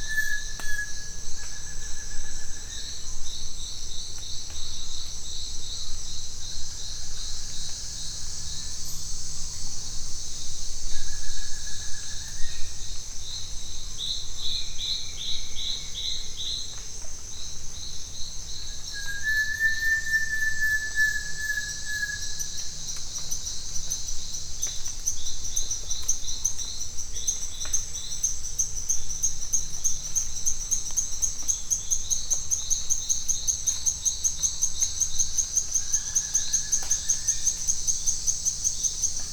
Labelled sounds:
Streak-chested Antpitta (Hylopezus perspicillatus)
- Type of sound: song